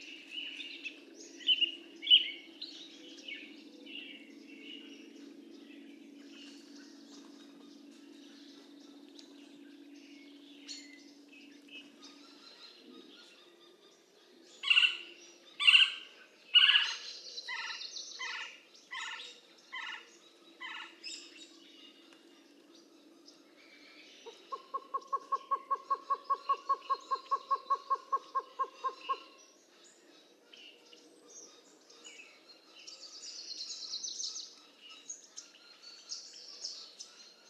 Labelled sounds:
Greater Roadrunner (Geococcyx californianus)
- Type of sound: female song